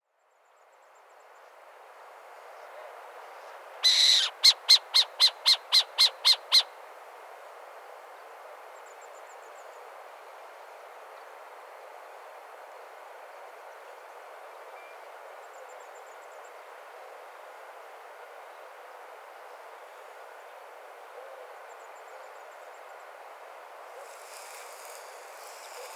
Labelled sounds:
Burrowing Owl (Athene cunicularia)
- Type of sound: alarm call
- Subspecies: nanodes
- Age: adult
- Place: Humedal Rio Lluta, Chile
- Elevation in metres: 10
- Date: 2020-02-05 07:30
- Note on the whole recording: ZOOM0043_Tr1 - Pequen - Alarma 1.WAV